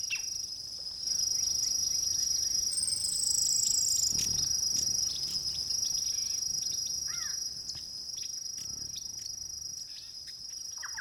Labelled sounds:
Gilded Sapphire (Hylocharis chrysura)
- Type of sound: song
- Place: Pilcomayo, Formosa, Argentina
- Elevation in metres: 80
- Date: 2018-04-20 08:30